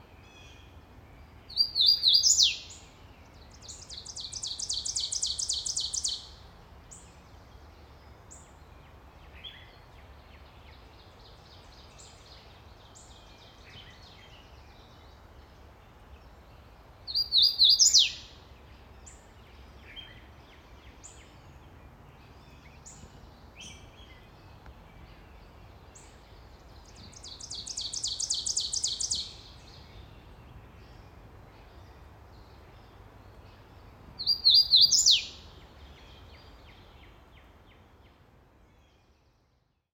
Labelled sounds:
Hooded Warbler (Setophaga citrina)
- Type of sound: song